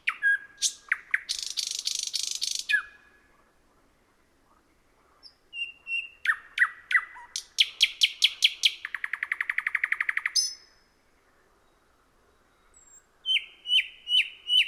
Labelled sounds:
Thrush Nightingale (Luscinia luscinia)
- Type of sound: song